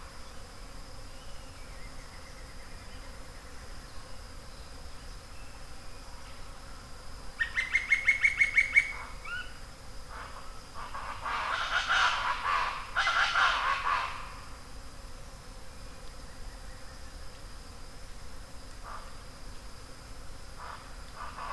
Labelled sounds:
White-eyed Attila (Attila bolivianus)